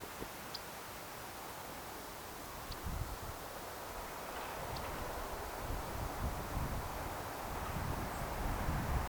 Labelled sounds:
Myrtle Warbler (Setophaga coronata)
- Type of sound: call
- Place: Avalon High Dunes, Avalon, Cape May County, New Jersey, United States
- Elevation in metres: 0
- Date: 2017-01-19 14:45